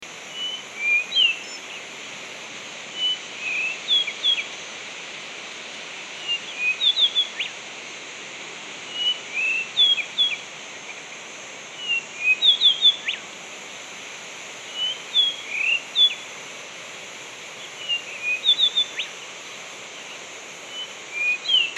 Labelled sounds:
Brown Scrub Robin (Cercotrichas signata)
- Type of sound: song
- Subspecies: tongensis
- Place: Cape Vidal, Isimangaliso Wetland Park, South Africa
- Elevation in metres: 60
- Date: 2019-11-08 13:13